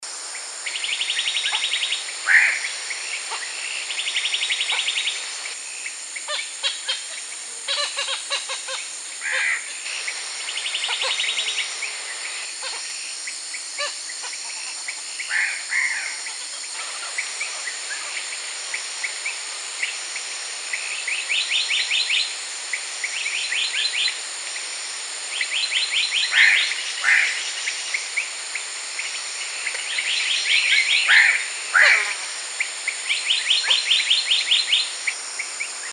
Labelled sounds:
Black-naped Monarch (Hypothymis azurea)
- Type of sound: song
- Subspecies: azurea
- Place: Near waterfall trail, Samar National Park, Eastern Visayas, Philippines
- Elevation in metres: 190
- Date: 2020-02-22 08:13